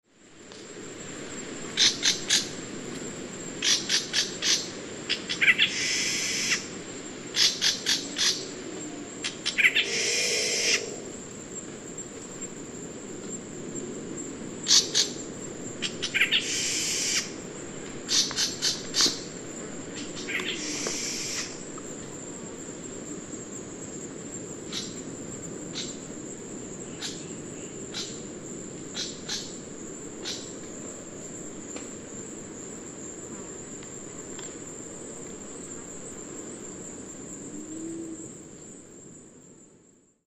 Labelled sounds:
Rarotonga Monarch (Pomarea dimidiata)
- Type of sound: call
- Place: Coastal Rainforest, Lake Te Roto area, Atiu, Cook Islands, New Zealand
- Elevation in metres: 20
- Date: 2012-07-30 17:00
- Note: Same bird as XC 110953. Grey (=adult) bird moving about in top strata of coastal rainforest. I never heard the drawn out squeezed note from the immature birds. Recording equipment: Telinga Pro 7 Stereo Dat Mic, Sound devices 702